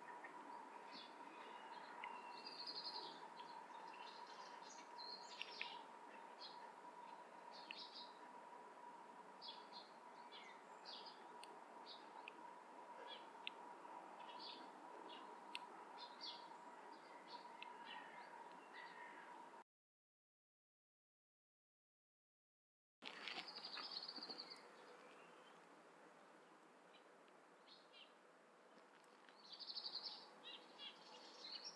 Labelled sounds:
Black Redstart (Phoenicurus ochruros)
- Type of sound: song